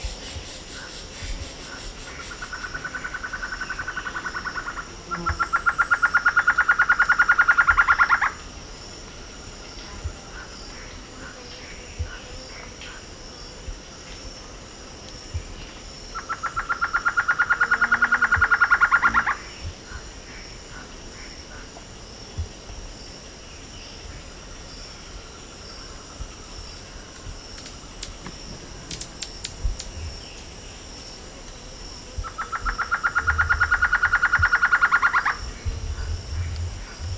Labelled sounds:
Amazonian Antshrike (Thamnophilus amazonicus)
- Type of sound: song
- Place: Noel Kempff Mercado National Park, Los Fierros, Bolivia
- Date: 2002-10-30 06:35
- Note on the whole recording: Perch height 3 m. Distance to mike: 10 m. Response to playback. Bird approached on playback. series of songs of mainly by one males, second more distant male singing at first. Habitat: Evergreen lowland forest, Terra firme forest. Ref: NKM02A597